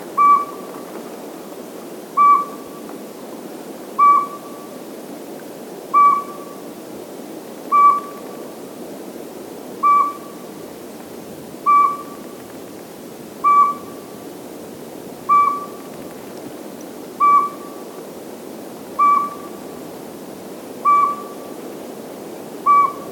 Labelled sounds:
Northern Pygmy Owl (Glaucidium californicum)
- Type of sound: call, song
- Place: Frazier Mountain Spring, Ventura County, California, United States
- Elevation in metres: 2400
- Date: 2021-06-25 20:41